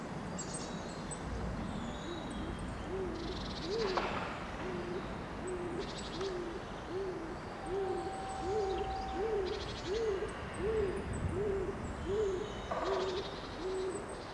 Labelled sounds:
Stock Dove (Columba oenas)
- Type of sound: song
- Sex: male
- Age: adult
- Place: Rheinisch-Bergischer Kreis, Diepentalsperre, Germany
- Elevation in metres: 110
- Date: 2024-02-13 10:46